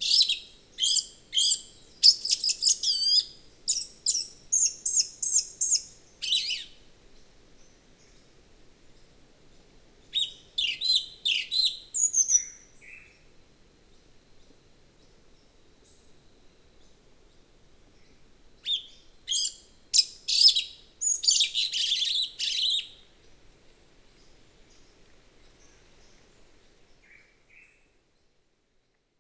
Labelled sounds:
Yellow-legged Thrush (Turdus flavipes)
- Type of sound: song